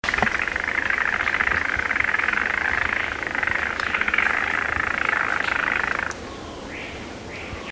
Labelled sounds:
Black-girdled Barbet (Capito dayi)
- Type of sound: call
- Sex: male
- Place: Pousada Jardim da Amazônia, Brazil
- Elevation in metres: 300
- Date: 2018-07-04 07:00